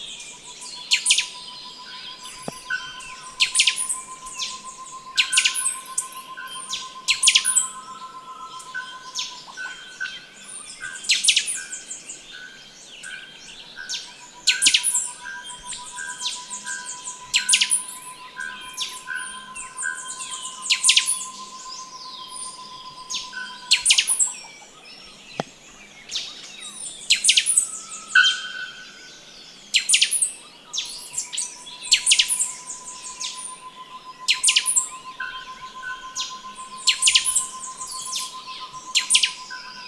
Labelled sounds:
Buffy-fronted Seedeater (Sporophila frontalis)
- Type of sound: song